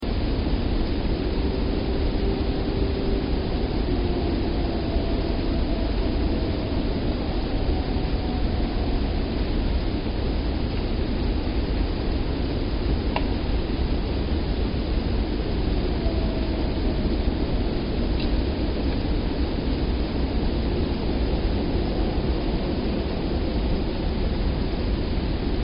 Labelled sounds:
Eurasian Eagle-Owl (Bubo bubo)